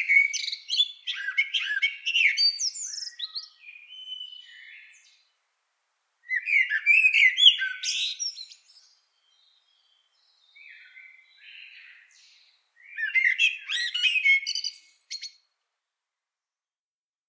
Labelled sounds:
Common Blackbird (Turdus merula)
- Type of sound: dawn song